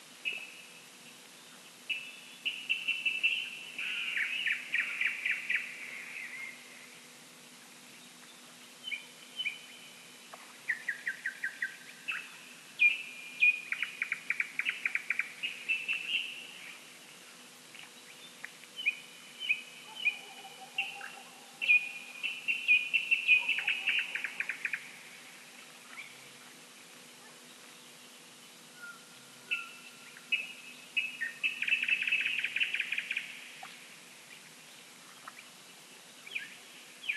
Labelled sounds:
Water Rail (Rallus aquaticus)
- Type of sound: song